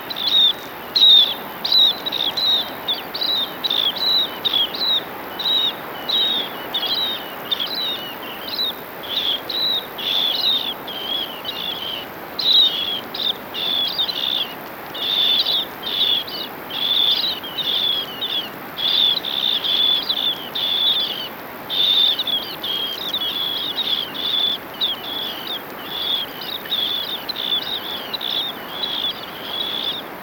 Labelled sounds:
Dunlin (Calidris alpina)